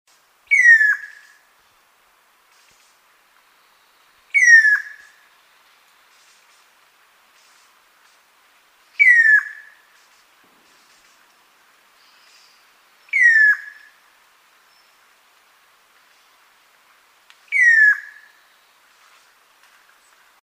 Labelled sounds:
Chestnut-crowned Antpitta (Grallaria ruficapilla)
- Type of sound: call
- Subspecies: nigrolineata
- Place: Pico Humboldt Trail, Mérida, Venezuela
- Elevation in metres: 2500
- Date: 2009-02-08